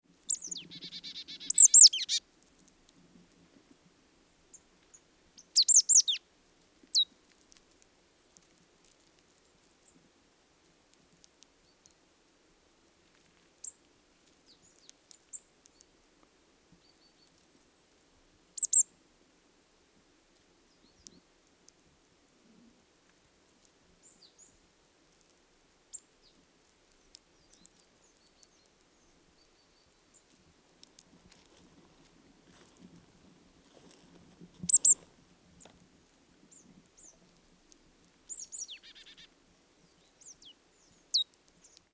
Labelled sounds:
Marsh Tit (Poecile palustris)
- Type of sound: call
- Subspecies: palustris
- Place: Białowieża Forest, Poland
- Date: 2009-12-06 9:50